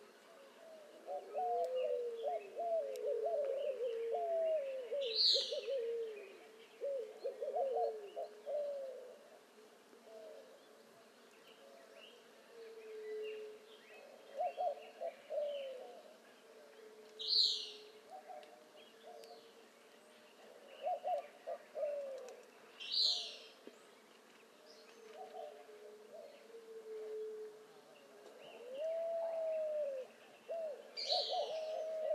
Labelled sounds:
Red-billed Pigeon (Patagioenas flavirostris)
- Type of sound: song